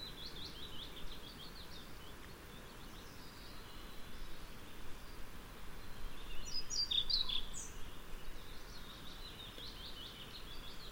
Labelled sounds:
European Pied Flycatcher (Ficedula hypoleuca)
- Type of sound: song